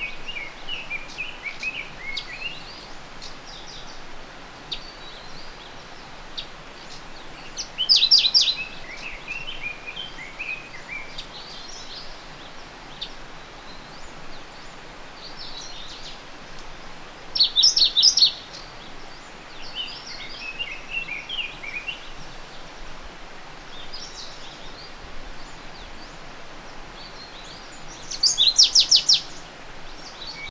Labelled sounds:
Martens's Warbler (Phylloscopus omeiensis)